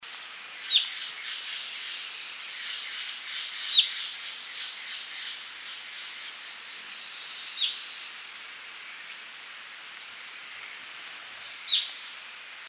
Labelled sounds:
Guianan Tyrannulet (Zimmerius acer)
- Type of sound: call
- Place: Serra do Quengo, Usina Frei Caneca, Jaqueira, Pernambuco, Brazil
- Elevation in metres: 750
- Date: 2003-10-03 9:43
- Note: DCB 458-13c